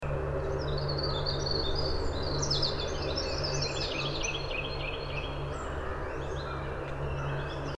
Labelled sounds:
Winter Wren (Troglodytes hiemalis)
- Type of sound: call, song
- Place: Holly Springs, Marshall County, Mississippi, United States
- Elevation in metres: 130
- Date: 2016-03-25 08:30
- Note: Heard singing along with a RCKI. Heard two others singing throughout the day. Singing low to the ground in dense vegetation